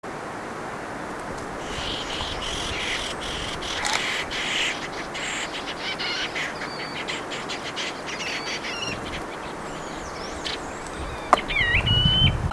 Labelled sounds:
Siberian Nuthatch (Sitta arctica)
- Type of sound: chicks feeding
- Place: Momskiy Natsional'nyy Ulus, Sakha Republic, Russian Federation
- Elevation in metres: 420
- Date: 2021-06-18 09:30